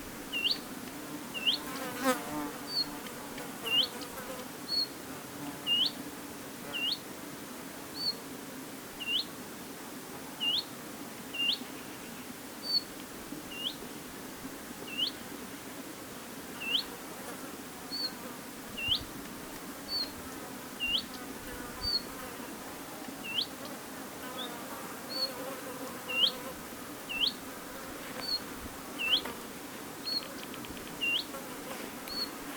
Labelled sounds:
Common Redstart (Phoenicurus phoenicurus)
- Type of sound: alarm call